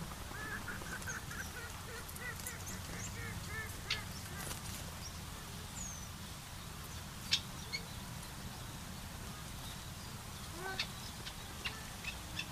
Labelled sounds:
Western Swamphen (Porphyrio porphyrio)
- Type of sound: call